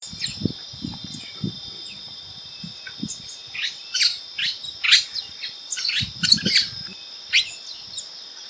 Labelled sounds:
Pale Baywing (Agelaioides fringillarius)
- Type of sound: song
- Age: adult
- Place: Euclides da Cunha, Bahia, Brazil
- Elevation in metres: 550
- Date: 2022-01-09 8:42